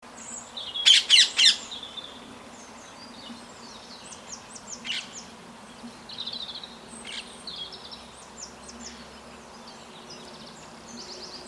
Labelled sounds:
Rose-ringed Parakeet (Psittacula krameri)
- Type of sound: call
- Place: Old Woking, Surrey, England, United Kingdom
- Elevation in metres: 10